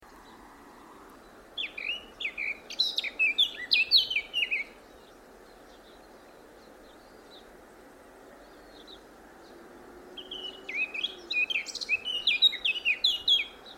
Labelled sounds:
Eurasian Blackcap (Sylvia atricapilla)
- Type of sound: song
- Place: Estuário do Âncora, Caminha, Viana do Castelo, Portugal
- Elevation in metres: 0
- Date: 2022-08-09 07:33